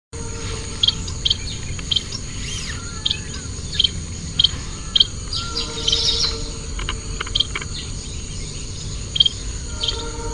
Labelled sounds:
White-rumped Munia (Lonchura striata)
- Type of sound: call
- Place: Tiswadi (near Malar), North Goa, Goa, India
- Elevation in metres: 0
- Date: 2017-09-23 10:00
- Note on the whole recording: Mainly munias sitting on a wire with some Baya Weavers in the background interspersed